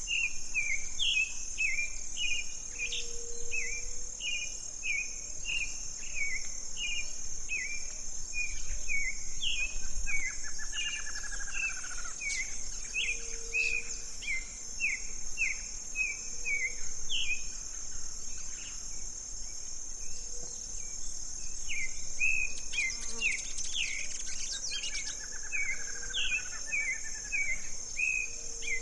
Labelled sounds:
Creamy-bellied Thrush (Turdus amaurochalinus)
- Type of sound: song